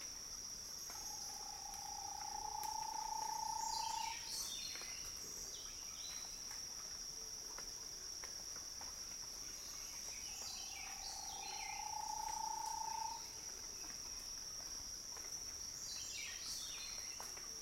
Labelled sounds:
Bahia Tapaculo (Eleoscytalopus psychopompus)
- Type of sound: song